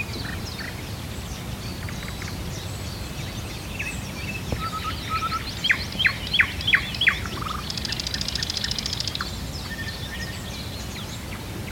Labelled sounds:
Thrush Nightingale (Luscinia luscinia)
- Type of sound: song